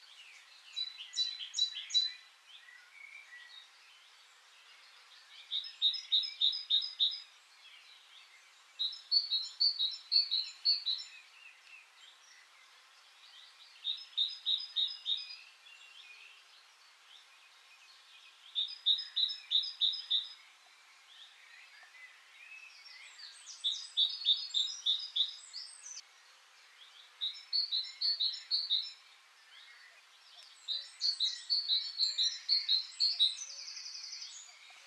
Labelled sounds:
Great Tit (Parus major)
- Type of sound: song
- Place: Théville, Manche, Normandie, France
- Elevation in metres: 70
- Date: 2018-06-04 18:00